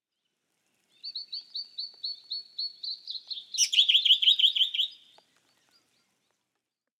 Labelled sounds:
Brown Treecreeper (Climacteris picumnus)
- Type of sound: song
- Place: Bowra Station, near Cunnamulla, Queensland, Australia
- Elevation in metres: 200
- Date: 2015-10-14 16:30